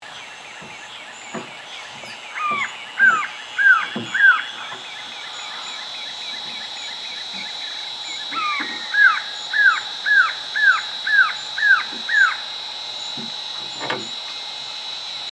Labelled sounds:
Glossy Antshrike (Sakesphorus luctuosus)
- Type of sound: call
- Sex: female
- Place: Cristalino Jungle Lodge, Alta Floresta, Mato Grosso, Brazil
- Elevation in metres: 260
- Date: 2018-09-12 17:30
- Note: Female about 15ft away in shrubby vegetation along river. Low and high pass filters used to remove some background noise